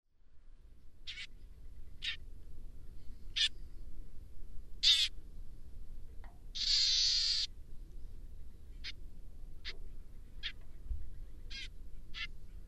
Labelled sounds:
Trumpeter Finch (Bucanetes githagineus)
- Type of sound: call, song
- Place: Los Molinos Reservoir, Fuerteventura, Canary Islands, Spain
- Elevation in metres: 130
- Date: 2023-12-08 13:30